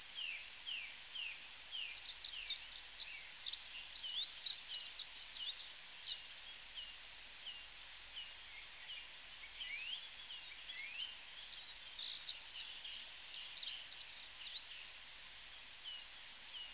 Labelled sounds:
Dunnock (Prunella modularis)
- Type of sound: song
- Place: Gmina Szczawnica (near Szczawnica), nowotarski, małopolskie, Poland
- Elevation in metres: 550
- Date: 2018-05-26 05:30
- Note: Automated SM2 recording